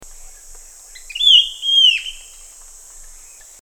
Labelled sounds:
Ringed Antpipit (Corythopis torquatus)
- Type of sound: canto
- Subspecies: sarayacuensis
- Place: Mata do Polo - MD, Porto Velho-RO, Rondônia, Brazil
- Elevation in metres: 120
- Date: 2015-10-28 07:10